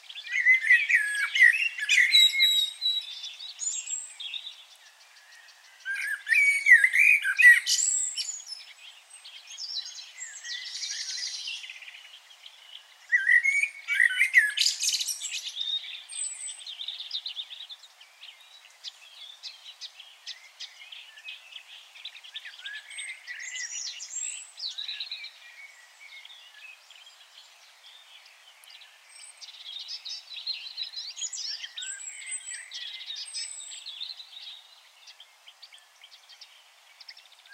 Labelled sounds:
Common Blackbird (Turdus merula)
- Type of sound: song